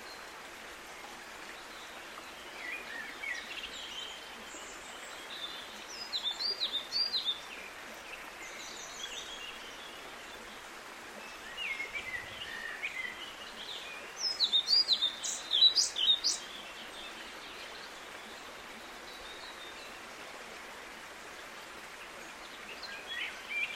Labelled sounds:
European Pied Flycatcher (Ficedula hypoleuca)
- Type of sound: song